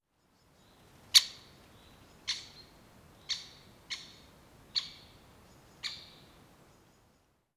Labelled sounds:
Great Spotted Woodpecker (Dendrocopos major)
- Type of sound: call, flight call
- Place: ROD Browarnik (near Tychy), Tychy, śląskie, Poland
- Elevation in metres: 260
- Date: 2020-04-24 18:17